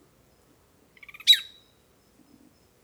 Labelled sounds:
Greyish Mourner (Rhytipterna simplex)
- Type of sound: song
- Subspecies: simplex
- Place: Silva Jardim, Rio de Janeiro, Brazil
- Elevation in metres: 130
- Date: 2022-06-16 10:05